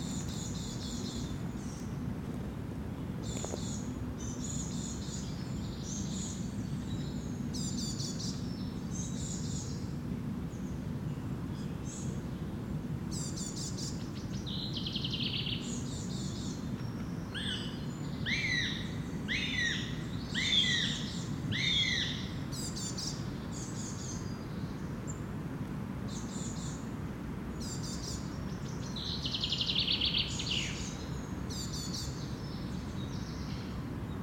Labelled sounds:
Northern Goshawk (Accipiter gentilis)